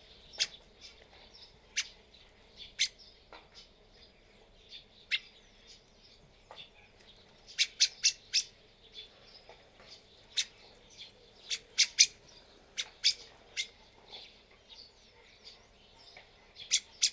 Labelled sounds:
Dusky Thrush (Turdus eunomus)
- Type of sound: alarm call